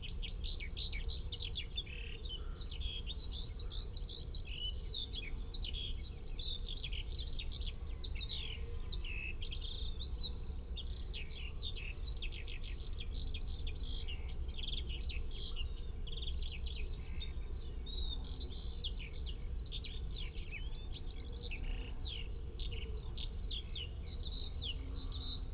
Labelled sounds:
Eurasian Skylark (Alauda arvensis)
- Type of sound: song